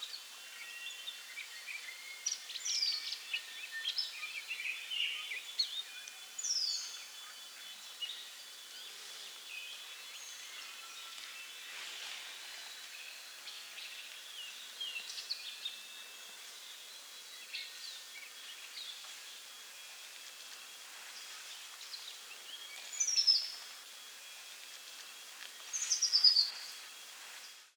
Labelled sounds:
Blue-throated Brown Sunbird (Cyanomitra cyanolaema)
- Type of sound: song